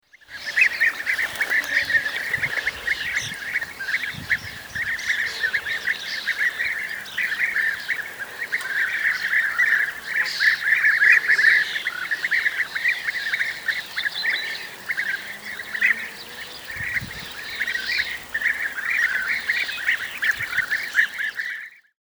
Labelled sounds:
European Bee-eater (Merops apiaster)
- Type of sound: song
- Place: Gradska opština Golubovci, Podgorica, Montenegro
- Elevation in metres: 10
- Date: 2016-05-22 10:30